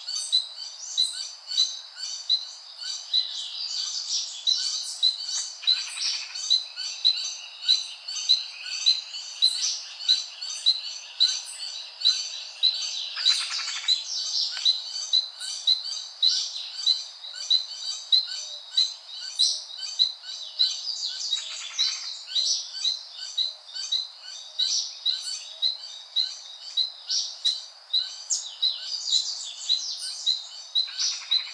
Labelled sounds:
Green Hermit (Phaethornis guy)
- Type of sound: song